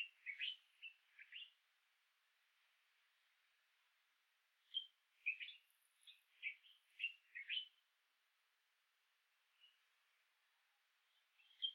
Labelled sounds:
Common Bulbul (Pycnonotus barbatus)
- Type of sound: song